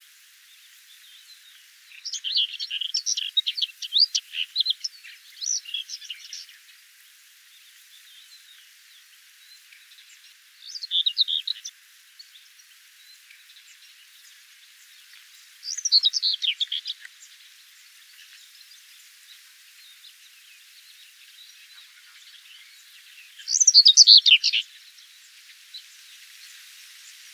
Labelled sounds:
Common Whitethroat (Curruca communis)
- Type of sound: song
- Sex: male
- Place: Grosseto, Provincia di Grosseto, Toscana, Italy
- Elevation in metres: 0
- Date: 2015-05-20 15:00